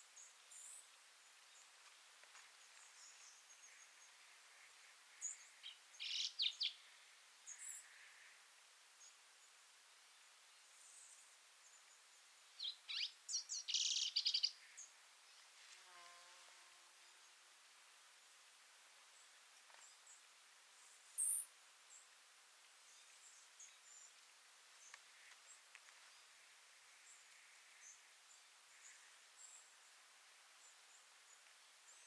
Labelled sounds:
Green-tailed Towhee (Pipilo chlorurus)
- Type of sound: song